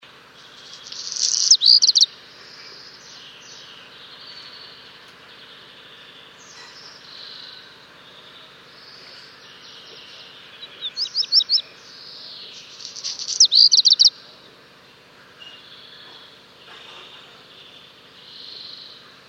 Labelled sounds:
Black Redstart (Phoenicurus ochruros)
- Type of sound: song
- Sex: male
- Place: Esparreguera, Baix Llobregat, Catalunya, Spain
- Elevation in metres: 240
- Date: 2020-04-11 10:00
- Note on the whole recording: Urban area. Noisy background